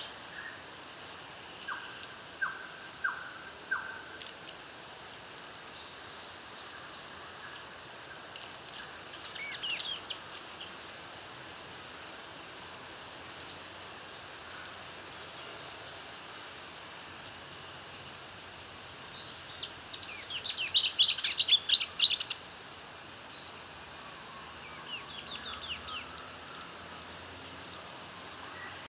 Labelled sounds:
Strong-billed Honeyeater (Melithreptus validirostris)
- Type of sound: call